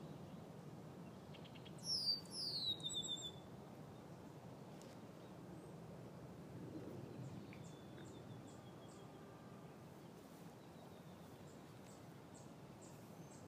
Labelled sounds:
Yellow-hooded Blackbird (Chrysomus icterocephalus)
- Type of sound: song
- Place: Parque La Florida, Bogota, Colombia
- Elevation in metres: 3630
- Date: 2019-05-04 07:18
- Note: Zona de humedal en juncos. Grupo de adultos